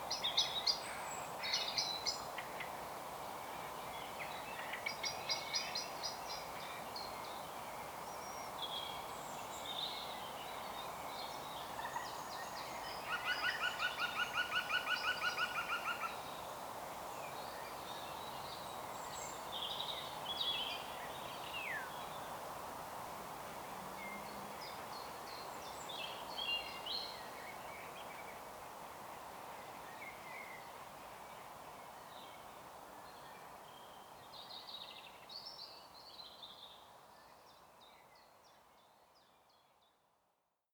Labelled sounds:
European Green Woodpecker (Picus viridis)